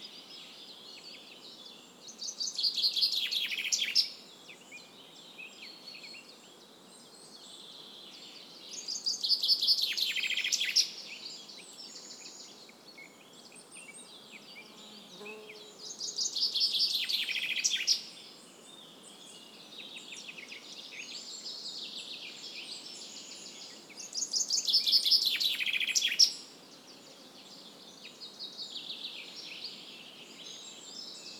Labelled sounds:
Common Chaffinch (Fringilla coelebs)
- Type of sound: song